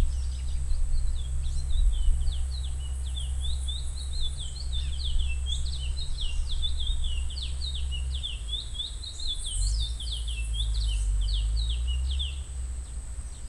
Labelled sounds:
Thick-billed Seed Finch (Sporophila funerea)
- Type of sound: song